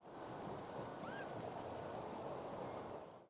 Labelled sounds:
Fieldfare (Turdus pilaris)
- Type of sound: call
- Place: Pensalvos e Parada de Monteiros (near Pensalves), Vila Pouca de Aguiar, Vila Real, Portugal
- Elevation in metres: 750
- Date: 2021-11-24 10:00